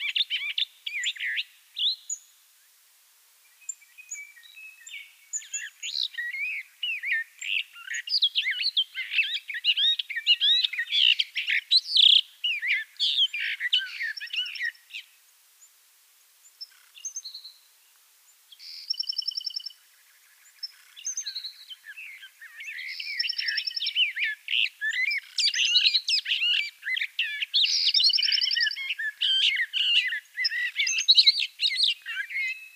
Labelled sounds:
Grey Thrasher (Toxostoma cinereum)
- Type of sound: song